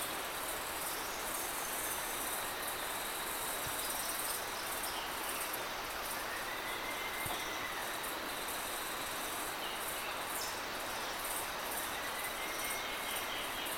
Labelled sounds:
Pin-tailed Manakin (Ilicura militaris)
- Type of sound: song